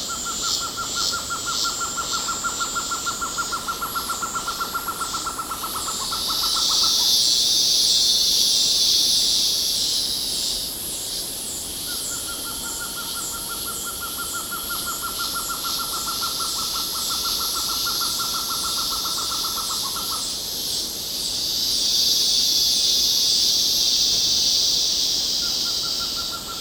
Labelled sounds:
White-tailed Trogon (Trogon chionurus)
- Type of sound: song